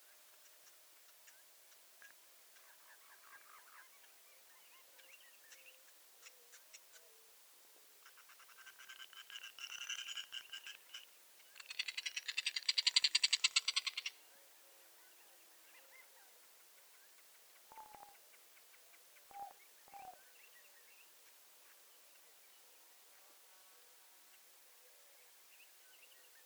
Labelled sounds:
Cactus Wren (Campylorhynchus brunneicapillus)